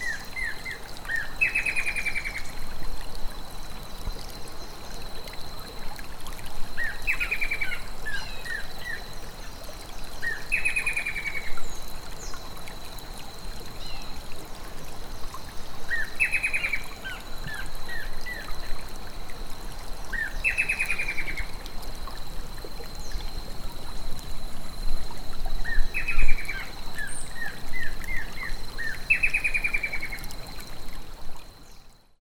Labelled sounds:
Blackish Antbird (Cercomacroides nigrescens)
- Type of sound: song